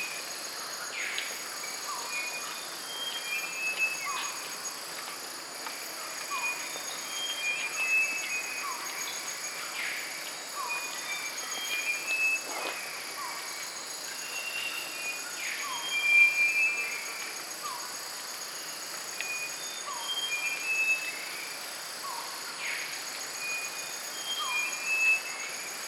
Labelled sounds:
Rusty Mouse-warbler (Origma murina)
- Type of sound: song